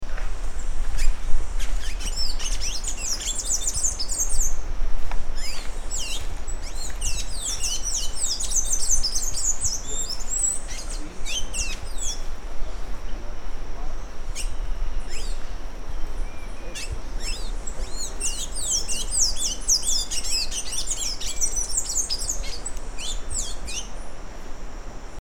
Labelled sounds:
Blue-grey Tanager (Thraupis episcopus)
- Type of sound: song
- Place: Along road between Puerto Boyaca and Medellin, above the Rio Cocona, Colombia
- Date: 2008-02-06 11:10
- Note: Check the sonogram, amazing. Some calls seem to go up and down in pitch at the same time -my feelings for this species almost change